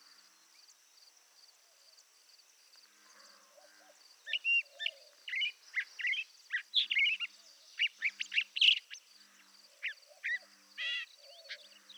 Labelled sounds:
Crissal Thrasher (Toxostoma crissale)